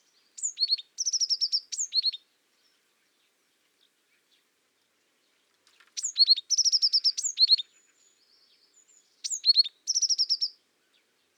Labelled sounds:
Azure Tit (Cyanistes cyanus)
- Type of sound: call, song
- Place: Ivolginsky District, Buryatiya Republits, Russian Federation
- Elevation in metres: 500
- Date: 2019-06-24 06:00